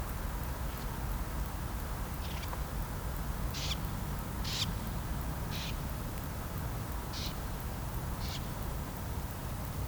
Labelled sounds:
Common Snipe (Gallinago gallinago)
- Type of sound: flight call, nocturnal flight call
- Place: Gif-sur-Yvette, Essonne, Île-de-France, France
- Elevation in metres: 60
- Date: 2020-11-30 17:30